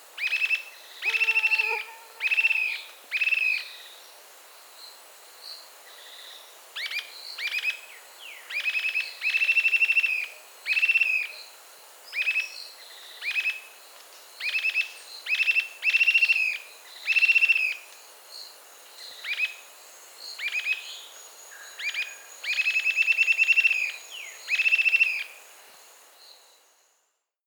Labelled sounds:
Rufous-tailed Jacamar (Galbula ruficauda)
- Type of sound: call